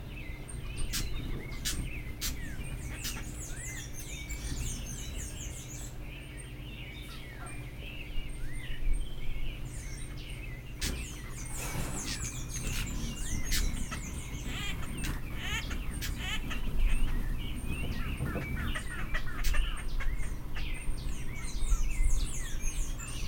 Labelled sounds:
Talamanca Hummingbird (Eugenes spectabilis)
- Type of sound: call
- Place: Miriam's Restaurant Savegre Valley, Costa Rica
- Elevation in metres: 2000
- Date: 2022-04-05 13:00